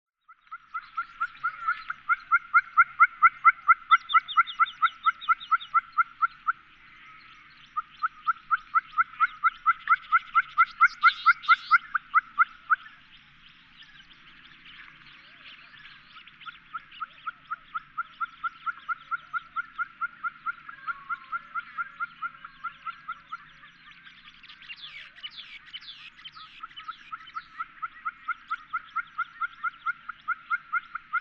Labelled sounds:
Northern Red-billed Hornbill (Tockus erythrorhynchus)
- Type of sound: song
- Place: Bawku West, Upper East Region, Ghana
- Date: 2022-03-14 07:00